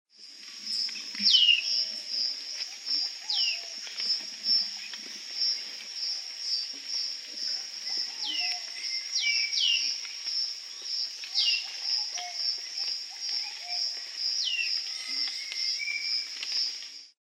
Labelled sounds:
White-winged Shrike-Tanager (Lanio versicolor)
- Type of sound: call
- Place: ARCC, Madre de Dios, Peru
- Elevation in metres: 240
- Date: 2013-02-28 09:51
- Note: Habitat: tropical evergreen forest